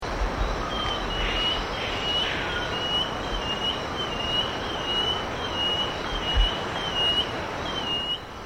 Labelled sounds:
Cinereous Mourner (Laniocera hypopyrra)
- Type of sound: song
- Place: Serranía Sadiri, Madidi NP, La Paz, Bolivia
- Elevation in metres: 500
- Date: 1999-11-27 14:14
- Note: At 800 m